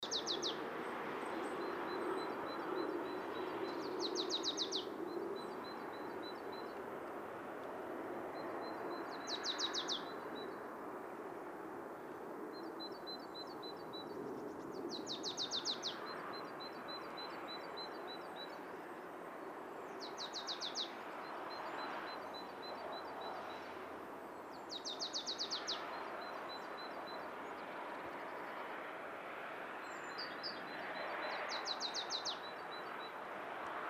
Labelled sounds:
Marsh Tit (Poecile palustris)
- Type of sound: song
- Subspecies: palustris
- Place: above Ötz, Ötztal, Tirol, Austria
- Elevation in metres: 870
- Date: 2011-02-20 12:02
- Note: Erroniously posted as Poecile montanus at first; bird seen